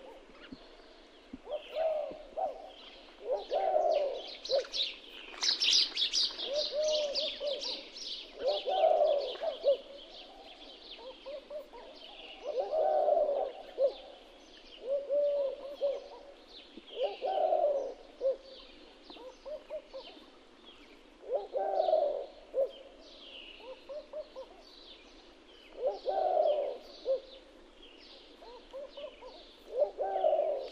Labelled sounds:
Eurasian Collared Dove (Streptopelia decaocto)
- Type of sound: song